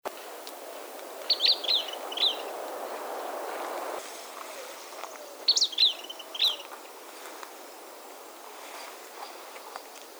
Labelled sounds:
Buff-breasted Flycatcher (Empidonax fulvifrons)
- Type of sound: call, song
- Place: N side Mt Livermore, Davis Mts, TX, United States
- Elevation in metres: 1900
- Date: 2008-04-30 08:40
- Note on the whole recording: Natural song from the same bird as in XC92947. In Ponderosa Pine forest with oak, pinyon, and madrone and open grassy understory. Bird perched about 8-10m up, except last vocalization, when about 2m up. During foraging maneuvers, the bird would flit tail and wing, and always songs were upon alighting (either from foraging maneuvers or changing perches). Some wind about mid-way through recording